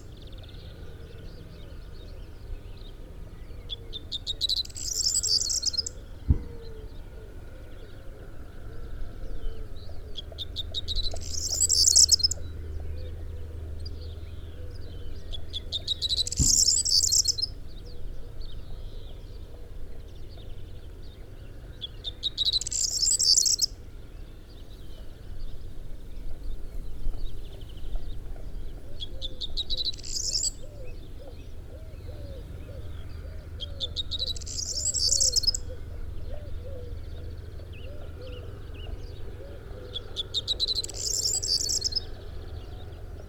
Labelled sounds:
Corn Bunting (Emberiza calandra)
- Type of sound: song